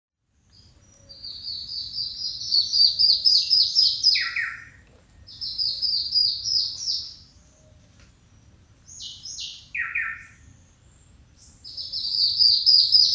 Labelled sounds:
Black-throated Antbird (Myrmophylax atrothorax)
- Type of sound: song
- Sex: female, male
- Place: Meerzorg, Meerzorg, Commewijne, Suriname
- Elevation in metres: 10
- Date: 2019-07-27 10:30